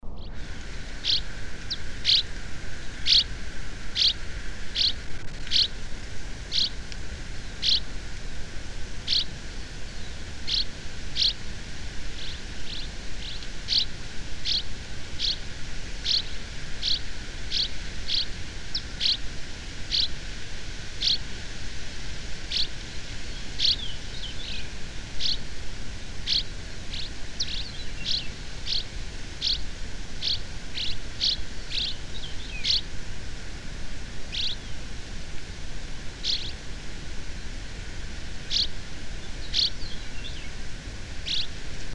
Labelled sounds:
Southern Rough-winged Swallow (Stelgidopteryx ruficollis)
- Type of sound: song
- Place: Finca El Emporio (represa), Villa de Leyva, Boyaca, Colombia
- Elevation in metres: 2000
- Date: 2002-06-24 09:30